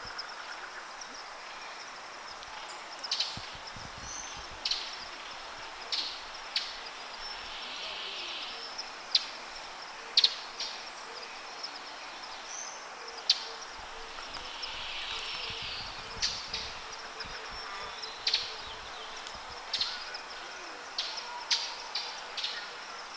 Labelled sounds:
Evergreen Forest Warbler (Bradypterus lopezi)